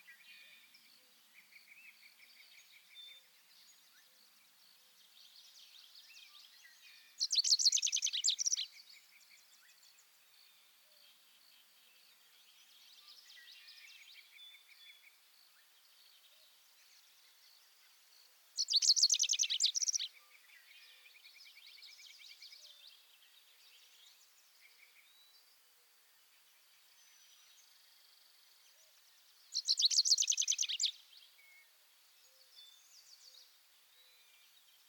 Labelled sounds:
Rufous-crowned Sparrow (Aimophila ruficeps)
- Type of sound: song